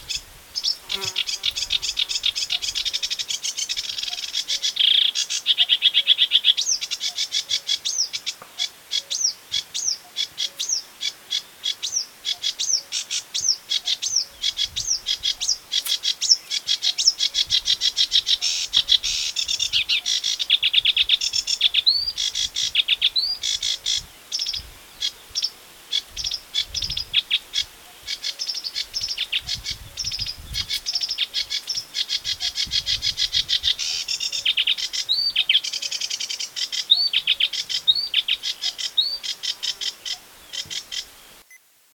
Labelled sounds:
Sedge Warbler (Acrocephalus schoenobaenus)
- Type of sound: song